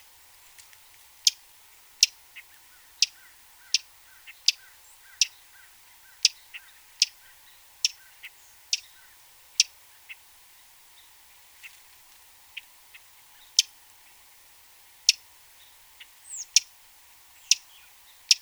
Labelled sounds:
Red Fox Sparrow (Passerella iliaca)
- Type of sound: alarm call